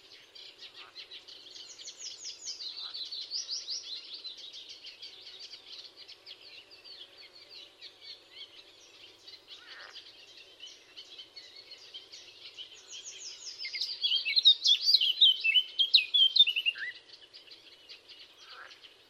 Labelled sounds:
Eurasian Blackcap (Sylvia atricapilla)
- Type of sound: song